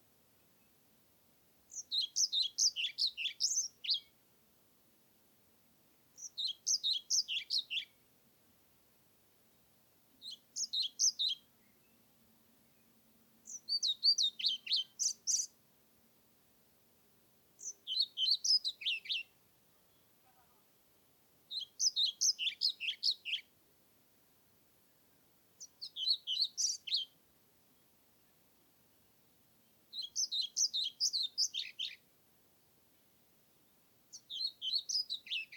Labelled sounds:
European Pied Flycatcher (Ficedula hypoleuca)
- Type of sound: song